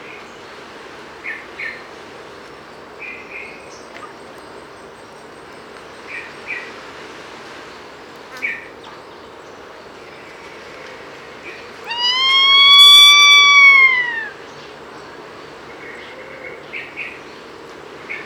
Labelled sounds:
Philippine Megapode (Megapodius cumingii)
- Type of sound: song